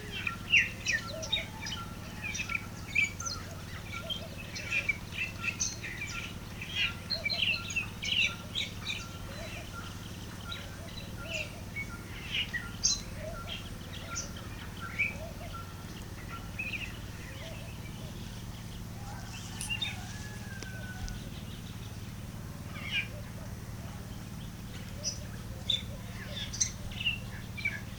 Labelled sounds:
Greater Blue-eared Starling (Lamprotornis chalybaeus)